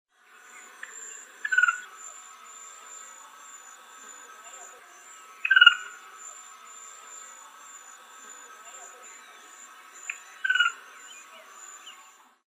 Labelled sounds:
Rusty-fronted Tody-Flycatcher (Poecilotriccus latirostris)
- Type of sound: call
- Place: Fauna Forever Base, Puerto Maldonado, Madre de Dios, Peru
- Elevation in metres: 180
- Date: 2013-02-18 08:59
- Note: Habitat: fields and gardens surrounded by scrub and secondary forest